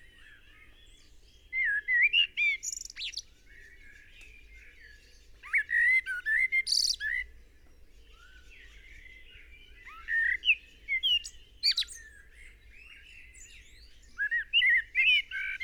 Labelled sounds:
Common Blackbird (Turdus merula)
- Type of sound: song